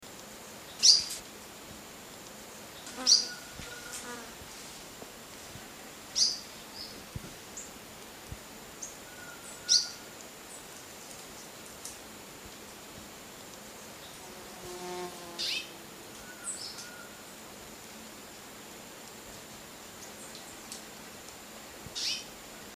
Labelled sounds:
Violaceous Euphonia (Euphonia violacea)
- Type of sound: call
- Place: Linhares, Espirito Santo, Brazil
- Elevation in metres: 50
- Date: 2013-02-03 09:30